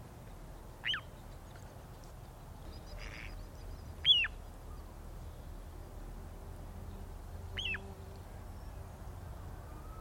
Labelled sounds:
Little Ringed Plover (Charadrius dubius)
- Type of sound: call
- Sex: female
- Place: Lower Moors, St Mary's, Isles of Scilly, England, United Kingdom
- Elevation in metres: 2
- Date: 2013-04-06 17:15
- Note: Recorded with ME67